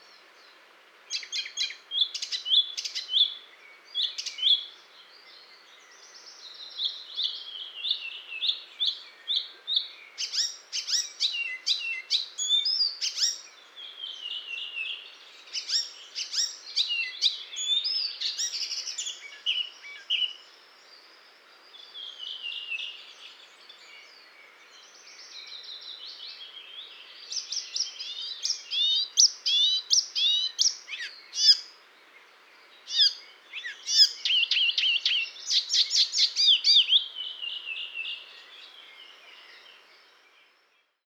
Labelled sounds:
Icterine Warbler (Hippolais icterina)
- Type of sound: song